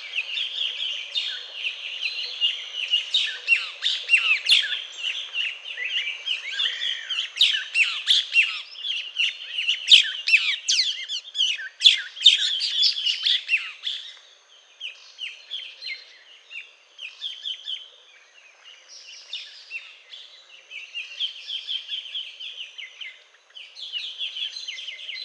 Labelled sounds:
Square-tailed Bulbul (Hypsipetes ganeesa)
- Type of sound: call